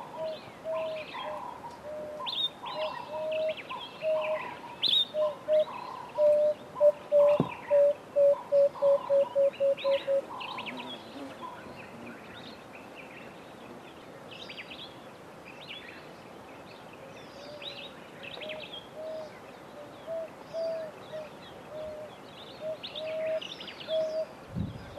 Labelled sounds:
Emerald-spotted Wood Dove (Turtur chalcospilos)
- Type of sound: call